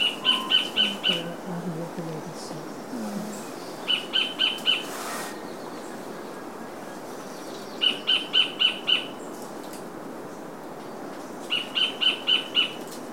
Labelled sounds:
Sacred Kingfisher (Todiramphus sanctus)
- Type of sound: call